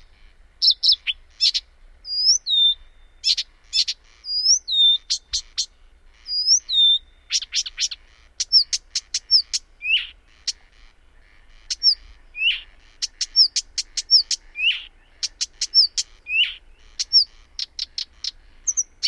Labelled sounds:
Blyth's Reed Warbler (Acrocephalus dumetorum)
- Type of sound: song